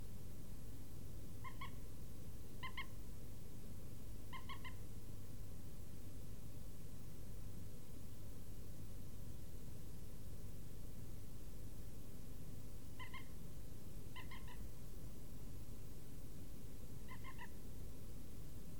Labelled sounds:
Common Moorhen (Gallinula chloropus)
- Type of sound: flight call, nocturnal flight call
- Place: Great Britain (near Hunmanby), North Yorkshire, England, United Kingdom
- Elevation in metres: 60
- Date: 2021-04-02 01:04